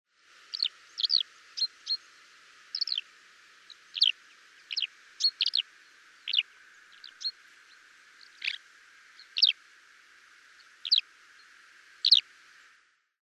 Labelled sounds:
Eurasian Skylark (Alauda arvensis)
- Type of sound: flight call
- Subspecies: arvensis
- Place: Półwysep Helski, Poland
- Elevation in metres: 0
- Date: 2018-10-06 06:00
- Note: on migration